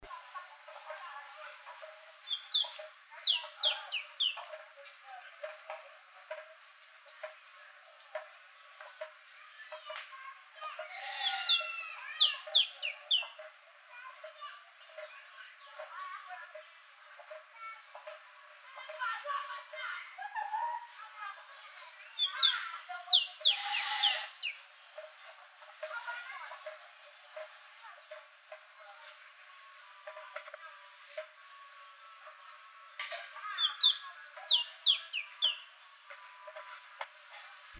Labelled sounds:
Splendid Sunbird (Cinnyris coccinigastrus)
- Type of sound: song
- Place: Comoe, Cascades, Burkina Faso
- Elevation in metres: 280
- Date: 2011-03-16 17:20